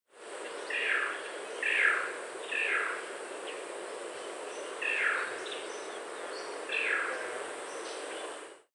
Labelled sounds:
Fülleborn's Boubou (Laniarius fuelleborni)
- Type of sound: call
- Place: Chowo forest, Nyika NP, Zambia
- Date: 2017-12-09 09:15